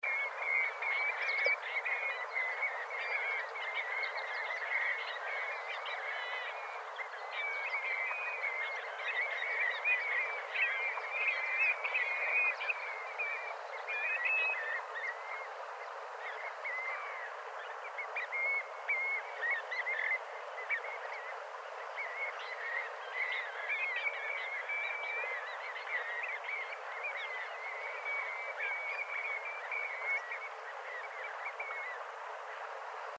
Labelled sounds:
European Golden Plover (Pluvialis apricaria)
- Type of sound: call
- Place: Montsià (near Amposta), Tarragona, Cataluña, Spain
- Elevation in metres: 0
- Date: 2019-12-14 09:00